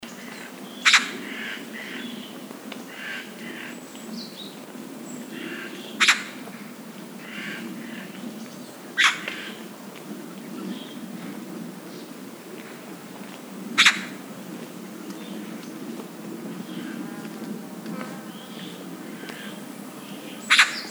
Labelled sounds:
Oriental Magpie (Pica serica)
- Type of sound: call
- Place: near Dongzhai Nature Reserve, Henan Province, China
- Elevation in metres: 120
- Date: 2014-06-17 08:50